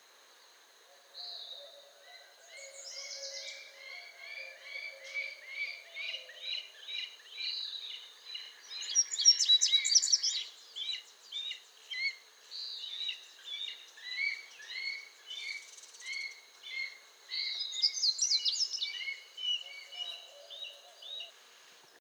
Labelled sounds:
Indigo Bunting (Passerina cyanea)
- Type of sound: song